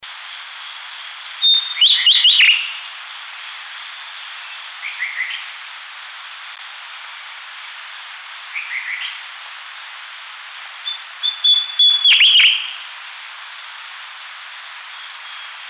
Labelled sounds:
Grey-bellied Tesia (Tesia cyaniventer)
- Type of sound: song
- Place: Gaoligongshan National Nature Reserve, China
- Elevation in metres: 1800
- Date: 2002-09-01 10:30